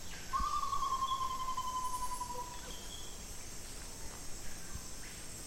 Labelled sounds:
Amazonian Pygmy Owl (Glaucidium hardyi)
- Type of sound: song
- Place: Close to Ramal do Pau Rosa, Manaus, Amazonas, Brazil
- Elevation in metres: 110
- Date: 2017-09-07 09:40